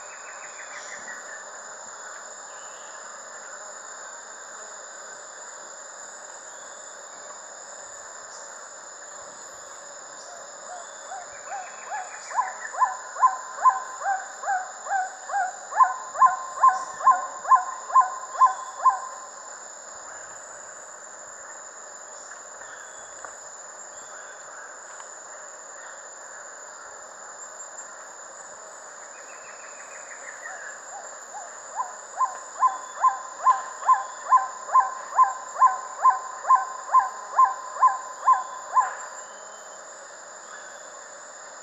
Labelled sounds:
Black-tailed Trogon (Trogon melanurus)
- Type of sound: song